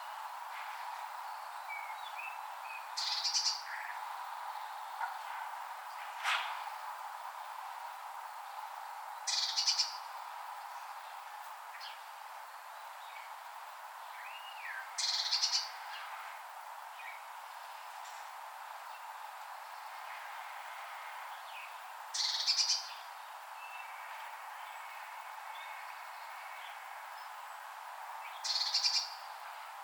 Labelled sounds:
Eurasian Blue Tit (Cyanistes caeruleus)
- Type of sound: call